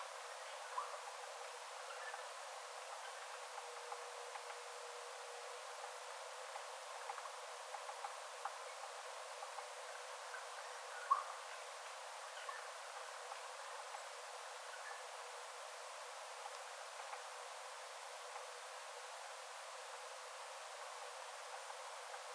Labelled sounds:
Eurasian Jay (Garrulus glandarius)
- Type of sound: song, subsong
- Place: Bobingen / Schwettinger -in Bayern, Germany
- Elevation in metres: 516
- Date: 2018-09-06